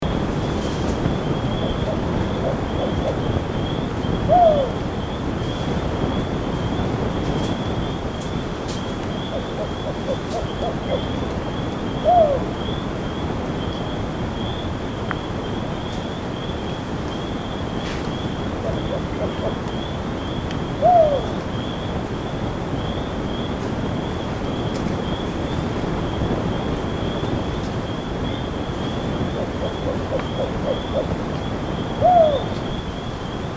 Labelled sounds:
Rufous-banded Owl (Strix albitarsis)
- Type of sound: call
- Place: El Jardin, Peru
- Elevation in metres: 2900
- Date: 2016-10-03 20:30